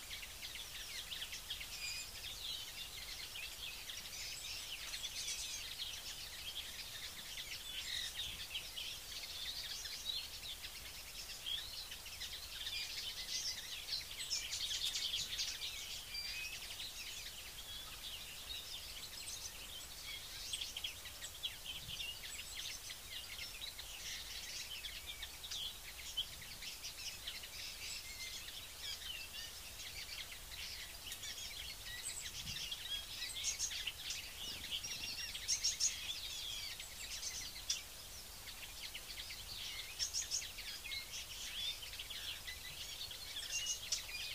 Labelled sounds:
Common Linnet (Linaria cannabina)